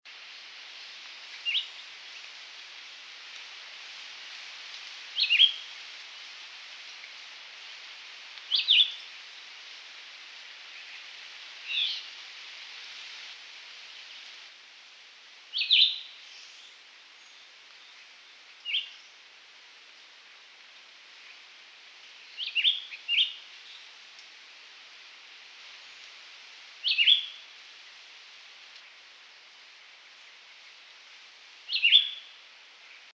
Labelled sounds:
Chivi Vireo (Vireo chivi)
- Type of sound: call, subsong
- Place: Guaibim, Valença, Bahia, Brazil
- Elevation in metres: 20
- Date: 2006-10-01 10:16
- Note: DCB 549-13Aa